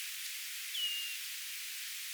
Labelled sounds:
Say's Phoebe (Sayornis saya)
- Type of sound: call
- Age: adult
- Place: Siletz Bay NWR, Lincoln County, Oregon, United States
- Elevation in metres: 0
- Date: 2021-03-21 10:33